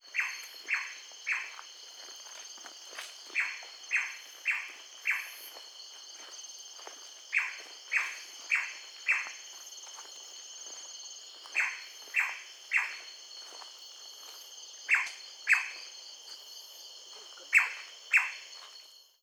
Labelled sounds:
Mees's Nightjar (Caprimulgus meesi)
- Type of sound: song
- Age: adult
- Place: Katikutana Selatan, Kabupaten Sumba Tengah, Nusa Tenggara Timur, Indonesia
- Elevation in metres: 420
- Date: 2016-04-19 18:00